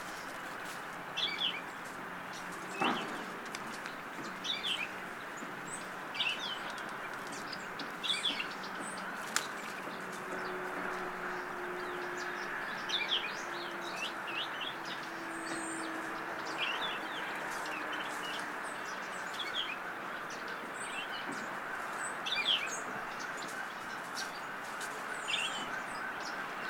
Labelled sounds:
Purple Finch (Haemorhous purpureus)